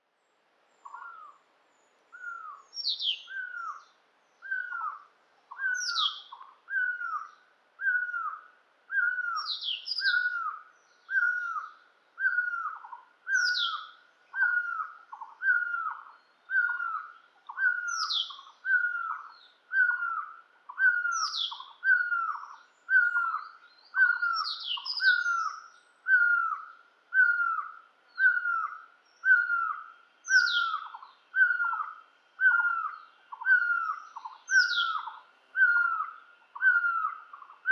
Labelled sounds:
Great Barbet (Psilopogon virens)
- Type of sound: song
- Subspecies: virens
- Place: Phou Sam Soum, Xiangkhouang, Laos
- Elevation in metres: 2400
- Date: 2022-04-09 10:45